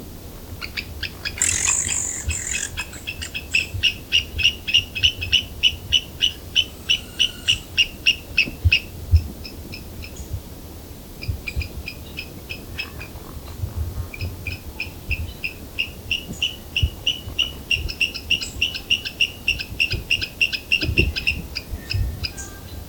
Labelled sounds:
Eared Pygmy Tyrant (Myiornis auricularis)
- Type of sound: call
- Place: Paranapiacaba, Santo André, São Paulo State, Brazil
- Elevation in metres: 850
- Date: 2018-06-23 10:00